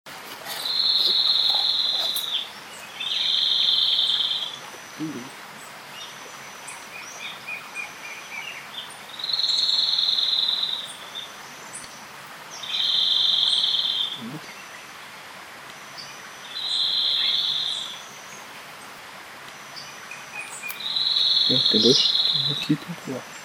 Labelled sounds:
Scalloped Antbird (Myrmoderus ruficauda)
- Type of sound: song
- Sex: male
- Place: RPPN Pedra D'Anta, Lagoa dos Gatos-PE, Pernambuco, Brazil
- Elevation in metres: 600
- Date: 2018-08-04 11:06